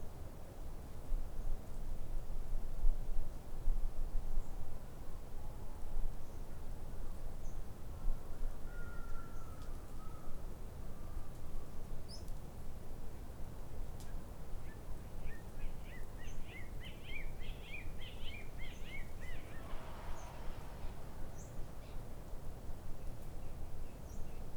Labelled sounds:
Chatham Snipe (Coenocorypha pusilla)